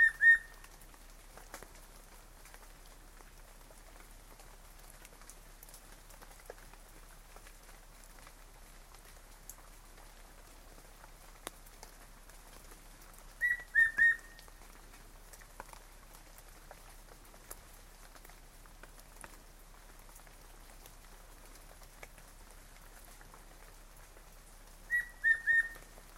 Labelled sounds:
Bay Antpitta (Grallaria capitalis)
- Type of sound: song